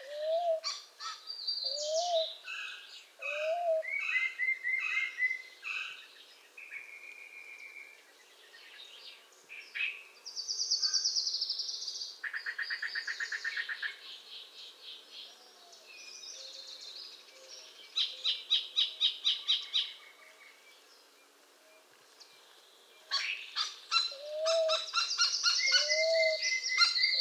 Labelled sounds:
Common Ground Dove (Columbina passerina)
- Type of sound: song